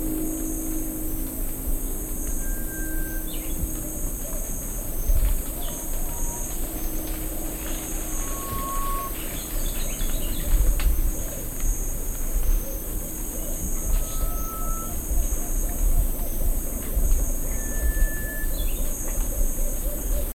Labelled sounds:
Palau Bush Warbler (Horornis annae)
- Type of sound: song